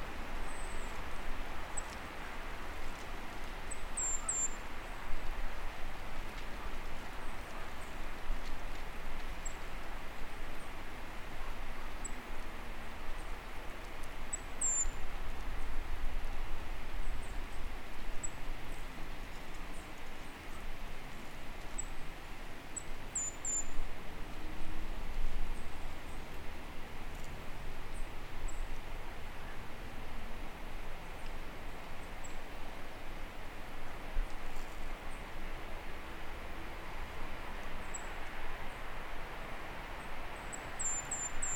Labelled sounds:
Brown Creeper (Certhia americana)
- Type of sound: call